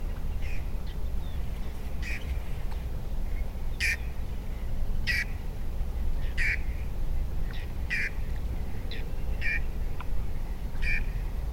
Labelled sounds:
Whiskered Tern (Chlidonias hybrida)
- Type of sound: call
- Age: adult
- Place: Baix Ebre (near Deltebre), Tarragona, Catalonia, Spain
- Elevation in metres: 0
- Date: 2021-05-24 18:00